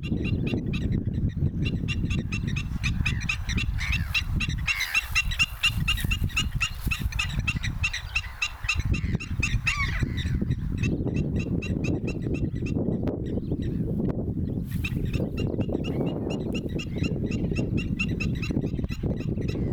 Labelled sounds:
Black-winged Stilt (Himantopus himantopus)
- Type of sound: call